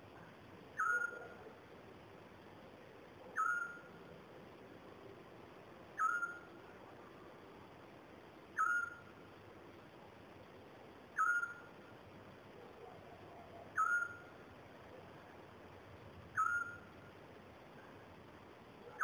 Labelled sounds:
Eurasian Scops Owl (Otus scops)
- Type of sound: call